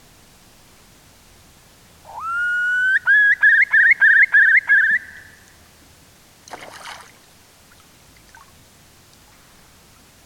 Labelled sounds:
Eurasian Curlew (Numenius arquata)
- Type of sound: song
- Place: Ireland (near Ballyvoge), Cork, County Cork, Ireland
- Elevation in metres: 50
- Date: 2021-08-30 02:00